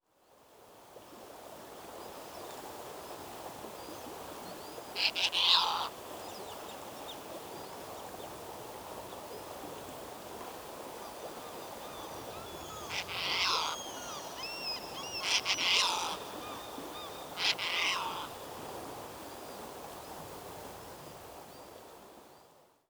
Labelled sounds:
Caspian Tern (Hydroprogne caspia)
- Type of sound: call, flight call
- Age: adult
- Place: Robertsfors Ö, Robertsfors Municipality, Västerbottens län, Sweden
- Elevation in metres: 0
- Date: 2023-07-30 21:30